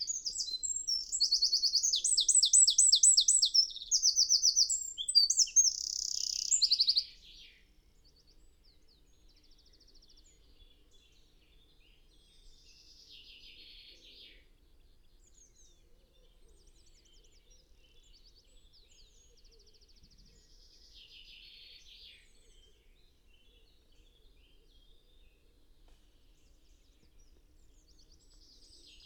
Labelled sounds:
Eurasian Wren (Troglodytes troglodytes)
- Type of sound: song
- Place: Ryedale District (near West Lutton), North Yorkshire, England, United Kingdom
- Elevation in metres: 100
- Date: 2017-06-15 06:48